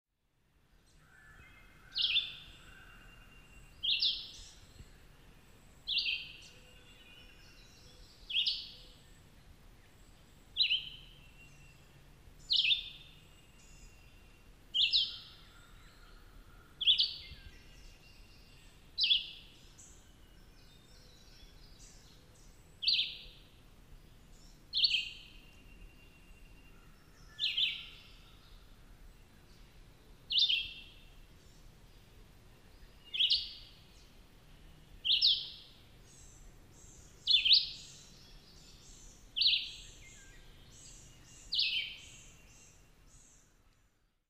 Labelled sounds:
Red-eyed Vireo (Vireo olivaceus)
- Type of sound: song
- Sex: male
- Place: Wheeler National Wildlife Refuge, Limestone County, Alabama, United States
- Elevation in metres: 170
- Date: 2017-05-07 09:30
- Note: No modification. Bird singing 30 feet up in a hardwood tree near the road